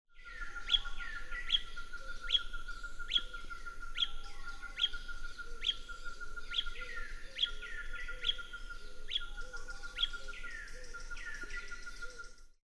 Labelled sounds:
Least Honeyguide (Indicator exilis)